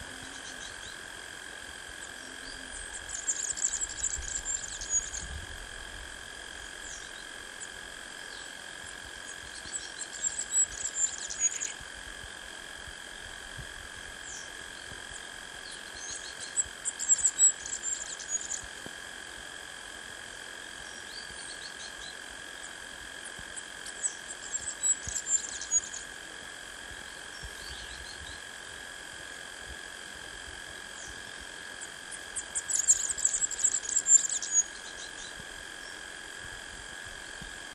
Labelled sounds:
Masked Flowerpiercer (Diglossa cyanea)
- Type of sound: song